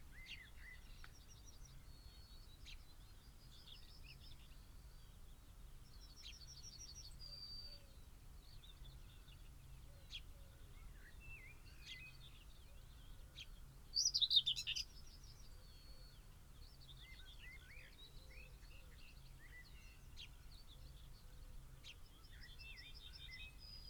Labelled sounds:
Common Whitethroat (Curruca communis)
- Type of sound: song